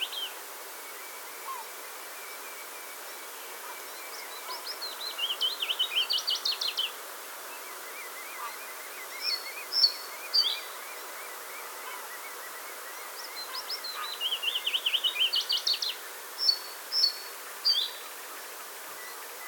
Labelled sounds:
Willow Warbler (Phylloscopus trochilus)
- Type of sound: song